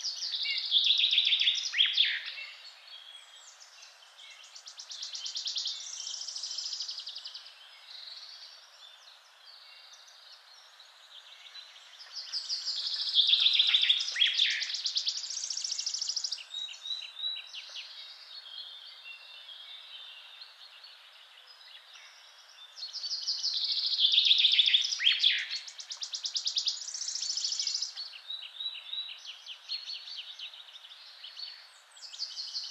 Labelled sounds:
Common Chaffinch (Fringilla coelebs)
- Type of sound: song